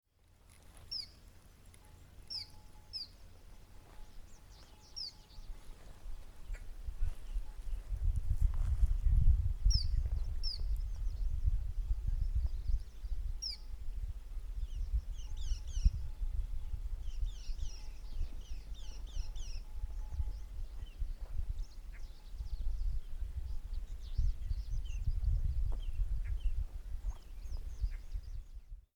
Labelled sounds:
Grey-capped Social Weaver (Pseudonigrita arnaudi)
- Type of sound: call
- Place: Magadi road near Olongosai, Rift Valley, Kenya
- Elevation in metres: 1000
- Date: 2008-06-29 09:20
- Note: A few birds near breeding site